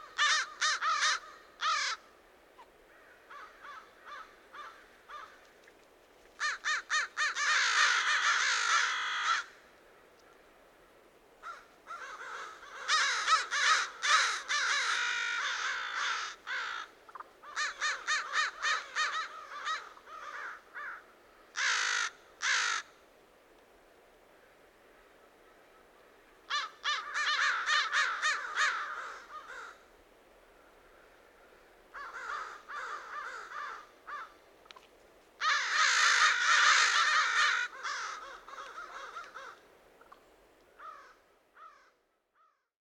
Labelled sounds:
American Crow (Corvus brachyrhynchos)
- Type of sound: call